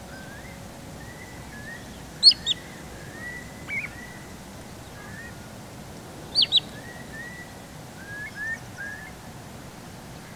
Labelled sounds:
Wood Sandpiper (Tringa glareola)
- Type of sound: call
- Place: Ireland (near Ballyvoge), Cork, County Cork, Ireland
- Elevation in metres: 50
- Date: 2021-08-16 07:00